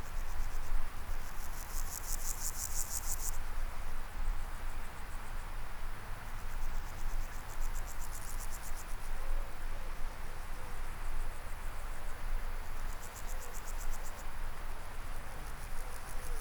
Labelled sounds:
Pseudochorthippus montanus
- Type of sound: calling song